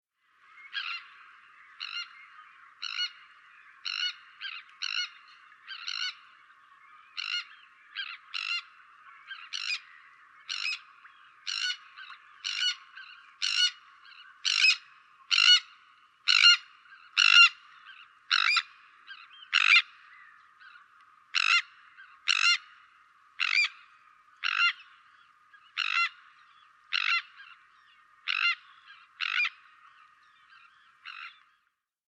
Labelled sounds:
Sandwich Tern (Thalasseus sandvicensis)